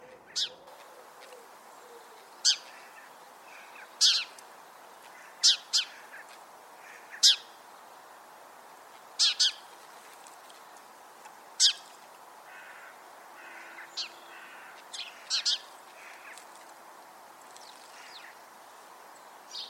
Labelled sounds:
House Sparrow (Passer domesticus)
- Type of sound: call
- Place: Brederolaan, Eindhoven, Noord-Brabant, Netherlands
- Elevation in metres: 20
- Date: 2023-02-09 09:45